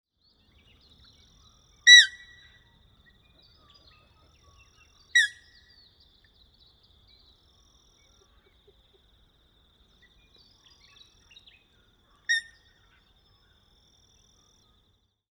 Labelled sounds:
Dusky Moorhen (Gallinula tenebrosa)
- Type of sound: call
- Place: Guyra, Armidale Regional Council, New South Wales, Australia
- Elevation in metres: 1300
- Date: 2022-02-19 07:00